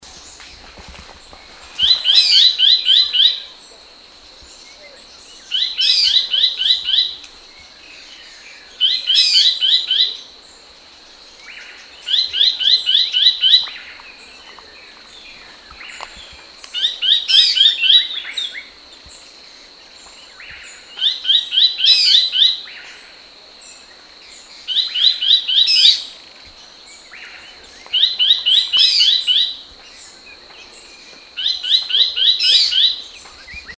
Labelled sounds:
Black-collared Apalis (Oreolais pulcher)
- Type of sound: song
- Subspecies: pulcher
- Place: Mount Oku, Bamenda Highlands, Cameroon
- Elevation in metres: 2300
- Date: 2012-04-05
- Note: After playback of XC99004